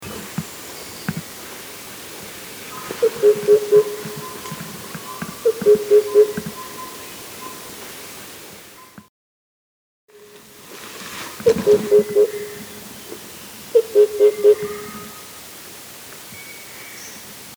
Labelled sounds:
Himalayan Cuckoo (Cuculus saturatus)
- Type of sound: song
- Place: Sunderview, Eaglenest, Arunachal Pradesh, India
- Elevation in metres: 2400
- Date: 2019-04-23 09:00